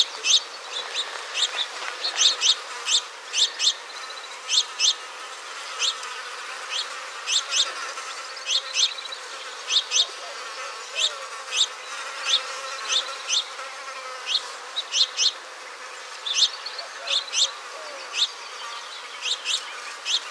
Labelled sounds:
House Finch (Haemorhous mexicanus)
- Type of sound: song
- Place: Benson, Cochise County, Arizona, United States
- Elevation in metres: 1400
- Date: 2020-05-16 06:03